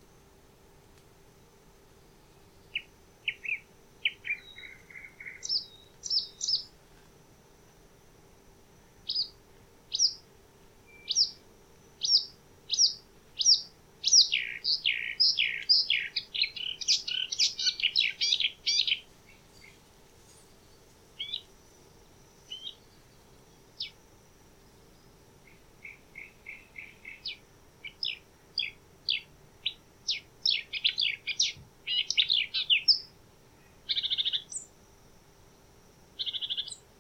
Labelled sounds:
Marsh Warbler (Acrocephalus palustris)
- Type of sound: song